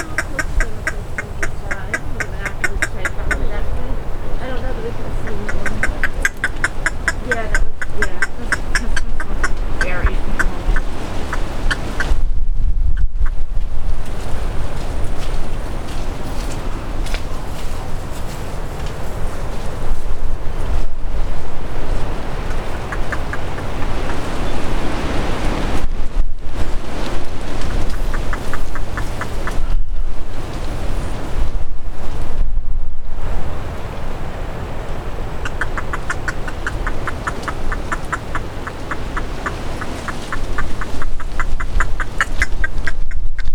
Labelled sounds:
Green Heron (Butorides virescens)
- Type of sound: call